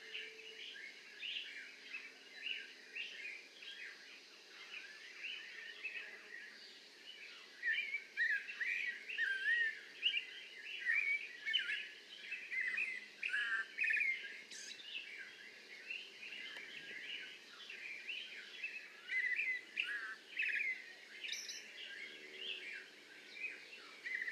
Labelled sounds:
Rufous-backed Thrush (Turdus rufopalliatus)
- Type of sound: song